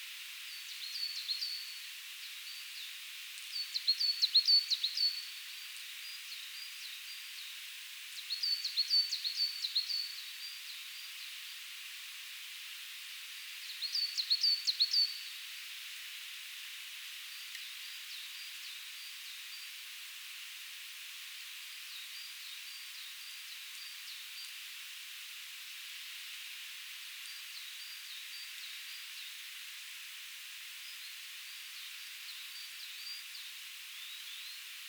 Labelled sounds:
Coal Tit (Periparus ater)
- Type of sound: song